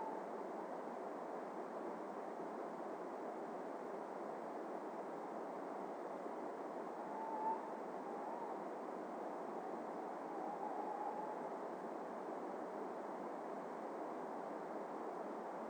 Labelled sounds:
Tawny Owl (Strix aluco)
- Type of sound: call